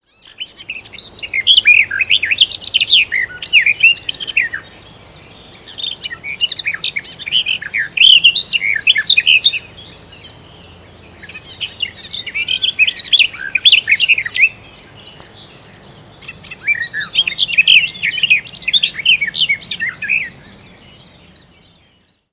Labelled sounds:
Garden Warbler (Sylvia borin)
- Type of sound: song
- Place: Crupet, Belgium
- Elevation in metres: 240
- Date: 2012-04-28 14:30